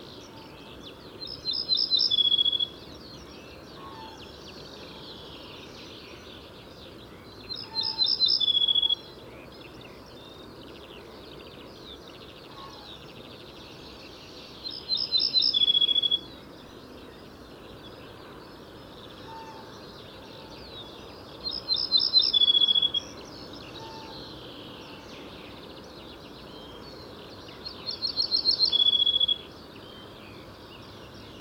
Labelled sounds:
Ortolan Bunting (Emberiza hortulana)
- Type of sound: song